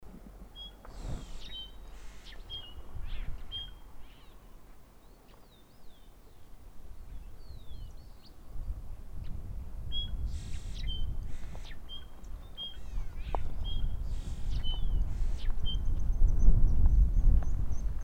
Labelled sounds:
Black-hooded Sierra Finch (Phrygilus atriceps)
- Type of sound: song
- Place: Rio Seco, Yavi, Jujuy, Argentina
- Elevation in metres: 3500
- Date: 2012-02-14 16:00